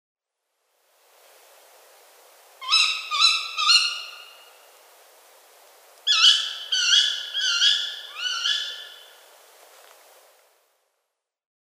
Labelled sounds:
Tawny Owl (Strix aluco)
- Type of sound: Call
- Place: Veluwezoom, Netherlands
- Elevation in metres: 65
- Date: 2012-05-28 0:10